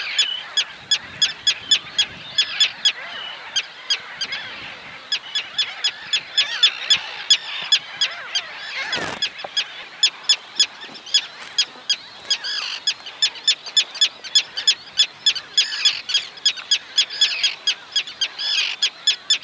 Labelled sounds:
Common Tern (Sterna hirundo)